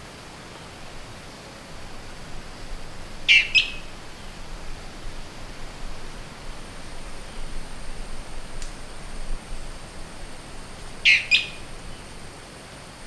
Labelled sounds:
Dwarf Tyrant-Manakin (Tyranneutes stolzmanni)